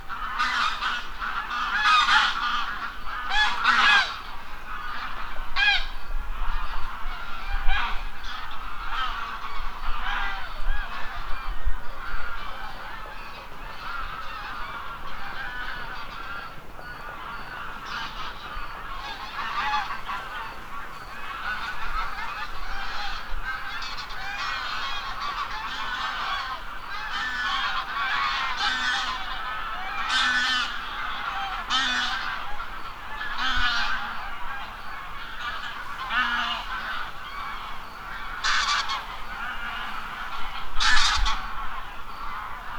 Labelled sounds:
Greylag Goose (Anser anser)
- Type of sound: call, flight call
- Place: Saxony (near Rietschen), Dresden, Sachsen, Germany
- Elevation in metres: 150
- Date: 2017-08-04 05:00
- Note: take off in the morning